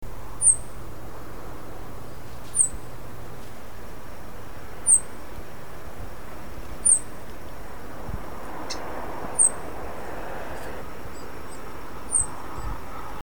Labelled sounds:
Blue Dacnis (Dacnis cayana)
- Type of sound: call
- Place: Parque Estadual Mata São Francisco, Cornélio Procópio - PR, Brazil
- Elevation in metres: 550
- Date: 2010-04-15 13:56